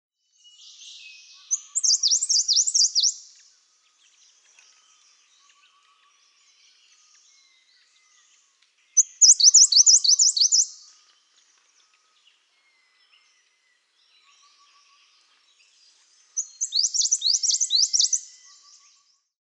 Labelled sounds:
Blyth's Leaf Warbler (Phylloscopus reguloides)